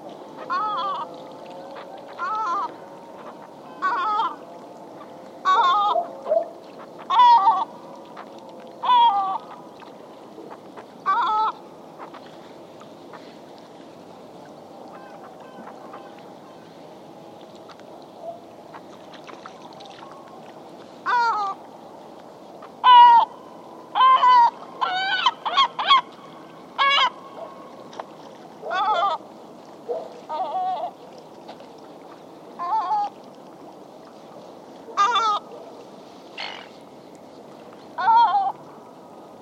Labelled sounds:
Yellow-legged Gull (Larus michahellis)